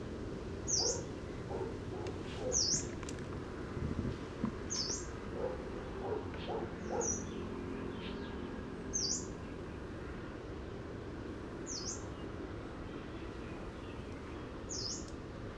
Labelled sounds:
Yellow-browed Warbler (Phylloscopus inornatus)
- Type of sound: call
- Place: Dongyin Jie-shou Memorial Hall, Taiwan
- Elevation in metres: 70
- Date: 2021-04-15 16:30